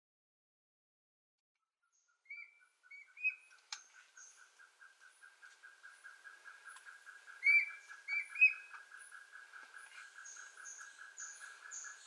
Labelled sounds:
Brown-banded Antpitta (Grallaria milleri)
- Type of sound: song
- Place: El Palmar - arriba del Silencio, Corregimiento de Juntas, Ibagué, Tolima, Colombia
- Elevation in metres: 2600
- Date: 2017-10-19 10:09